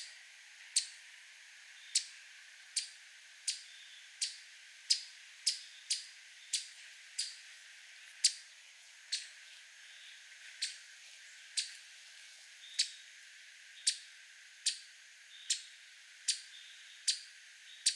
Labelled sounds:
Ovenbird (Seiurus aurocapilla)
- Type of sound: call